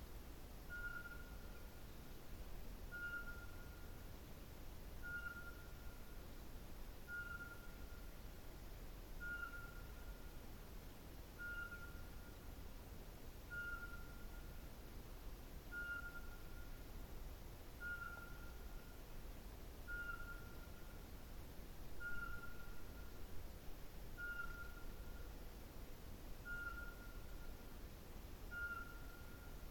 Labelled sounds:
Eurasian Pygmy Owl (Glaucidium passerinum)